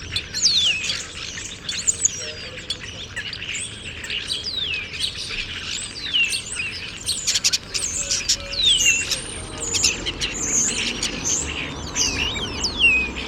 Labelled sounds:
Common Starling (Sturnus vulgaris)
- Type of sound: song